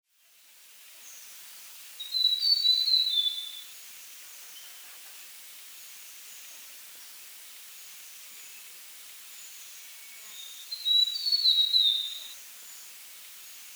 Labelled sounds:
Uganda Woodland Warbler (Phylloscopus budongoensis)
- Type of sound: song
- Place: Budongo Forest, Uganda
- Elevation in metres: 1100
- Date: 2015-03-13 10:28